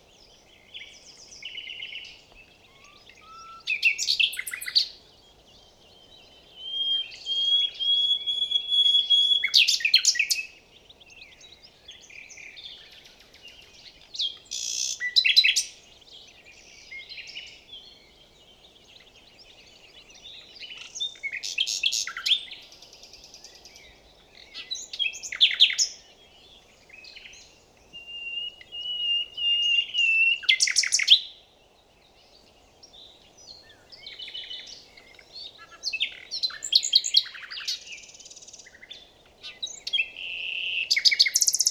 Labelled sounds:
Common Nightingale (Luscinia megarhynchos)
- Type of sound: song